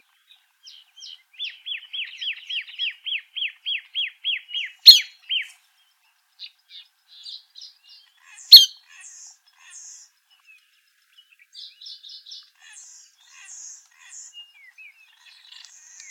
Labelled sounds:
Black-backed Puffback (Dryoscopus cubla)
- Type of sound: call
- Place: City of Matlosana, Southern DC, North West, South Africa
- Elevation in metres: 1500
- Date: 2020-10-03 07:00